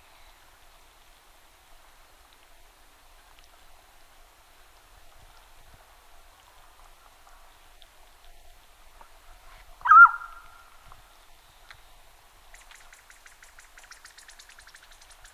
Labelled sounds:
Mountain Quail (Oreortyx pictus)